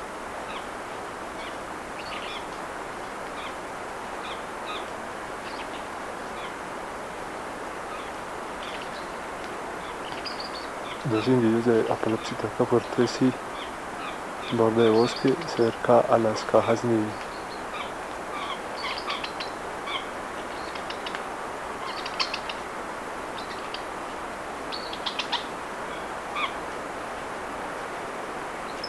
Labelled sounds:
Fuertes's Parrot (Hapalopsittaca fuertesi)
- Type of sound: call